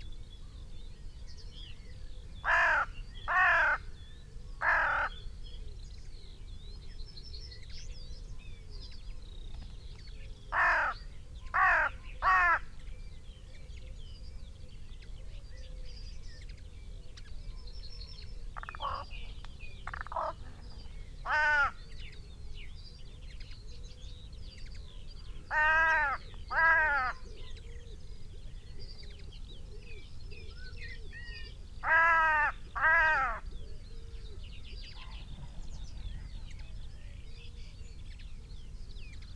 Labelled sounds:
Carrion Crow (Corvus corone)